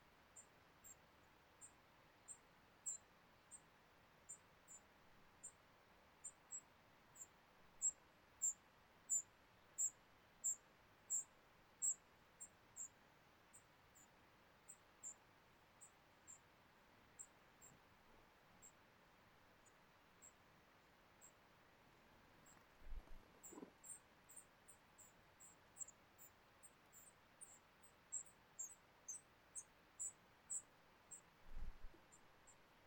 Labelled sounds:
Spotted Flycatcher (Muscicapa striata)